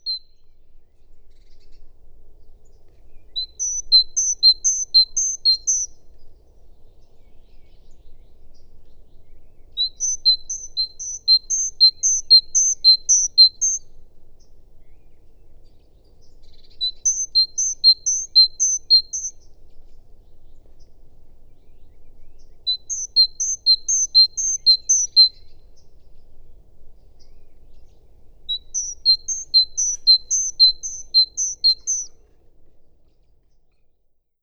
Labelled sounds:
Great Tit (Parus major)
- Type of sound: song
- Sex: male
- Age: adult
- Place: Korvbo, Falun Municipality, Dalarnas län, Sweden
- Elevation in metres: 140
- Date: 2023-04-08 10:00
- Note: SNR 65dB (ISO/ITU) Bird calling from a shrub